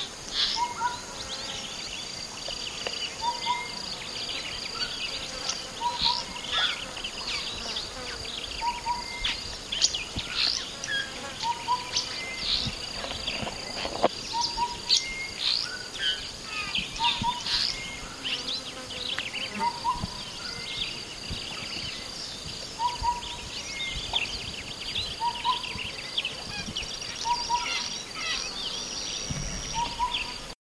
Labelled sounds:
Lesser Striped Swallow (Cecropis abyssinica)
- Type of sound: song